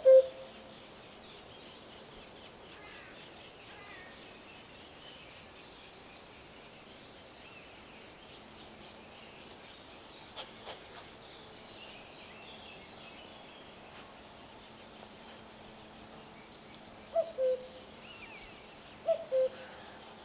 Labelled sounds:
Common Cuckoo (Cuculus canorus)
- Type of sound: song